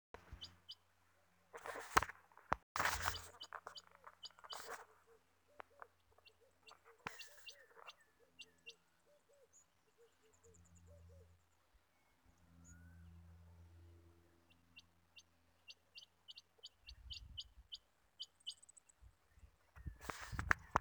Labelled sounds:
Harlequin Quail (Coturnix delegorguei)
- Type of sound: call
- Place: kwakilusu, oloitoktok, Kenya
- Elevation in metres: 1400
- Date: 2018-01-12 09:20
- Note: bird heard calling near a marsh with tall grasses